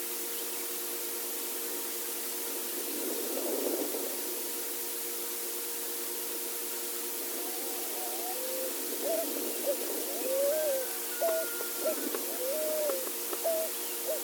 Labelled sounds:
Picazuro Pigeon (Patagioenas picazuro)
- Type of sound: song